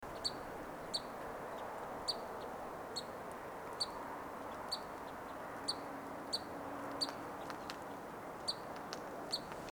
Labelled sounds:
Pygmy Nuthatch (Sitta pygmaea)
- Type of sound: call
- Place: Lyons, Boulder, Colorado, United States
- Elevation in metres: 1600
- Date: 2014-01-14 08:37
- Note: One bird in the foreground, and one or two others faintly in the background. Some road noise and construction work is audible; so one could filter out low frequency "noise" and amplify the resulting recording (however, this recording is unaltered from the original). In scrubby foothills; light snow falling, overcast, -1 degree Celsius, with light wind